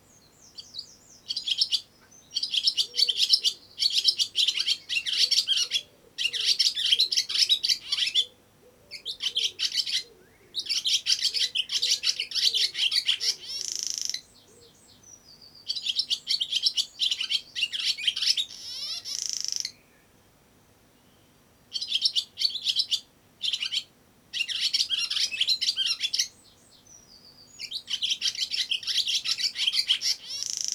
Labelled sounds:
Barn Swallow (Hirundo rustica)
- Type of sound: call
- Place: Ryedale District (near Helperthorpe), North Yorkshire, England, United Kingdom
- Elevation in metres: 80
- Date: 2014-06-23 04:28